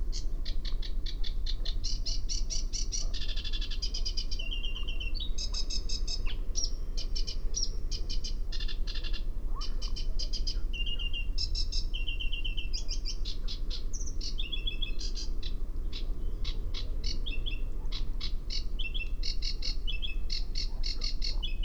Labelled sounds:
Sedge Warbler (Acrocephalus schoenobaenus)
- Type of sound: song